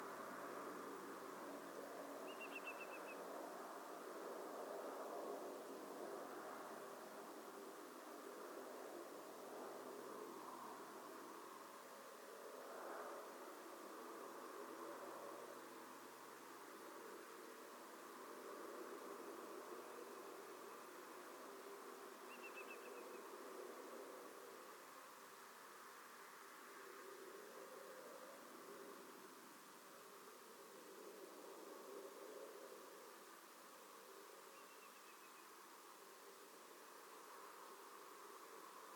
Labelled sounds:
Eurasian Whimbrel (Numenius phaeopus)
- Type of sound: nocturnal flight call
- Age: adult
- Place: Great Britain (near Kintore), Aberdeenshire, Scotland, United Kingdom
- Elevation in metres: 60
- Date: 2021-09-10 21:44
- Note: Part of overnight recording. High pass filter 1000Hz 6db roll off. Tascam DR-40X recorder with parabolic microphone